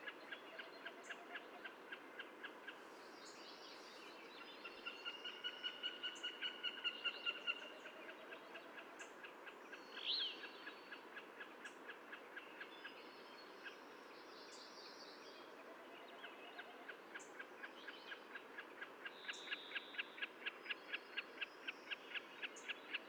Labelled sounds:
Wilson's Snipe (Gallinago delicata)
- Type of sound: song